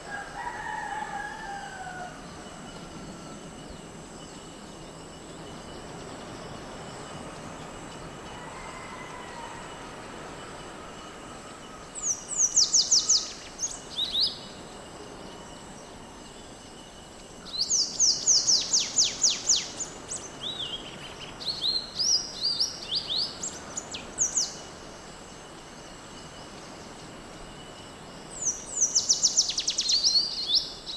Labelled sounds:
Principe Seedeater (Crithagra rufobrunnea)
- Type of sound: song
- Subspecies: thomensis
- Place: Mionga lodge (just south of São João dos Angolares), Sao Tome
- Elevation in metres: 10
- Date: 2016-08-15 06:00